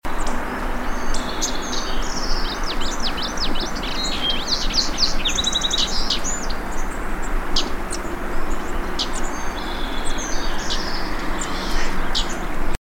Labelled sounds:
Common Yellowthroat (Geothlypis trichas)
- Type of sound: call, flight song
- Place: Swan Lake, Victoria, Vancouver Island, BC, Canada
- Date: 2012-09-02 07:20